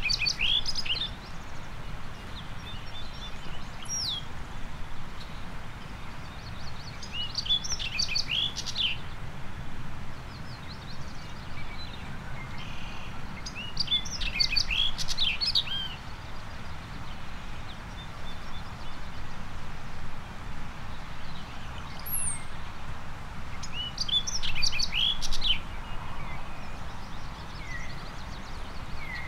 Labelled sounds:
Orchard Oriole (Icterus spurius)
- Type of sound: song